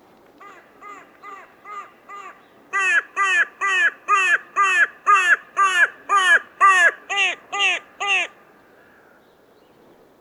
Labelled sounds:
Hooded Crow (Corvus cornix)
- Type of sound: call
- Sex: female
- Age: adult
- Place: Berlin-Kreuzberg, Germany
- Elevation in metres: 40
- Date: 2024-03-13 06:53
- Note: Hooded crow (Corvus cornix): Two female Hooded crows ("Patna" and "L.C.") cawing at each other. Urban park enviroment with maple, poplar, basswood and plane trees, and also some bushes and lawns. OM System LS-P5; Gain: 8 dB; NR: -12 dB; HPF and LPF not applied; SNR-Quality: A (53 dB ISO /ITU). Weather: 10° C, light wind sw, partially overcast sky